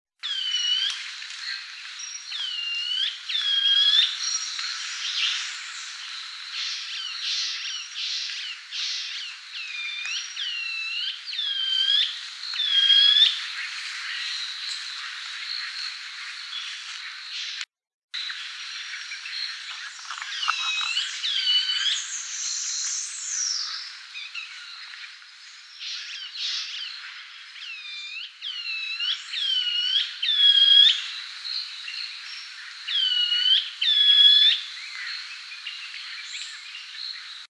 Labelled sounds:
Band-tailed Antwren (Myrmotherula urosticta)
- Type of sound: song
- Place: Reserva Sooretama, Espirito Santo, Brazil
- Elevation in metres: 80
- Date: 2004-09-10 00:00